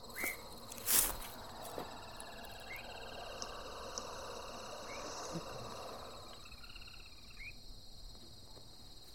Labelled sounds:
Red-and-white Crake (Laterallus leucopyrrhus)
- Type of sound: song
- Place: Botucatu, São Paulo, Brazil
- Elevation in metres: 850
- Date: 2019-06-15 17:00